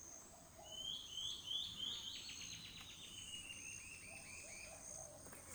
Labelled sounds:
White-cheeked Antbird (Gymnopithys leucaspis)
- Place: Manacapuru, Amazonas, Brazil
- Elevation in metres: 30
- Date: 2020-12-28 07:30